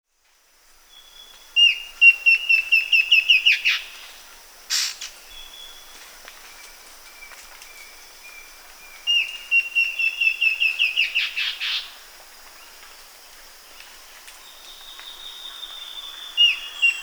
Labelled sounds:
Manicore Warbling Antbird (Hypocnemis rondoni)
- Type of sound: canto
- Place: Tabajara - Igarapé do Marmelo - MD do Machado, Brazil
- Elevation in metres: 100
- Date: 2018-07-04 08:30